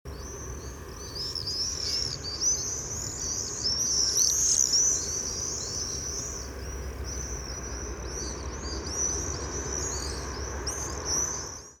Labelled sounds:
Common Swift (Apus apus)
- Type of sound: call, flight call
- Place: Carrickmacross, Monaghan, County Monaghan, Ireland
- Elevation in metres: 40
- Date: 2022-07-15 20:30